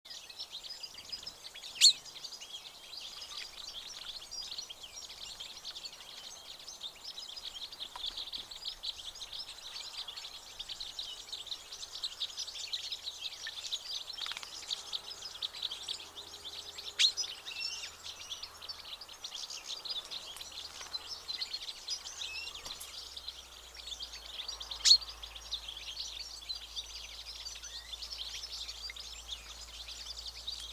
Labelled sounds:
Common Chaffinch (Fringilla coelebs)
- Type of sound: call
- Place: refugio de la serpiente, estepa, Sevilla, Andalucía, Spain
- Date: 2015-12-21